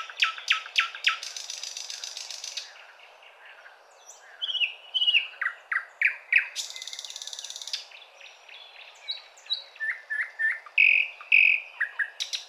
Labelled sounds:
Thrush Nightingale (Luscinia luscinia)
- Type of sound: song